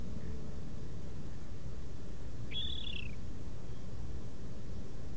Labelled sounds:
Water Rail (Rallus aquaticus)
- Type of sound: flight call, nocturnal flight call
- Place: Bempton, East Riding of Yorkshire, England, United Kingdom
- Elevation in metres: 70
- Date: 2024-03-30 04:30